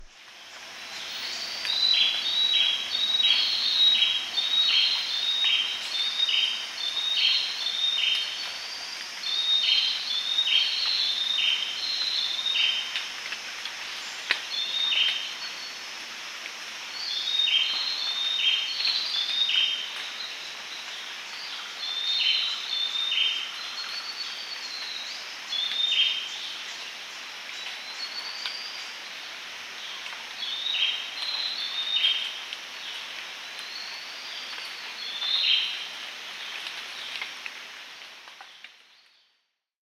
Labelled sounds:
Olive-backed Tailorbird (Orthotomus sepium)
- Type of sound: song
- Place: Gunung Halimun NP, West Java, Indonesia
- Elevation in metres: 1300
- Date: 2015-02-19 07:30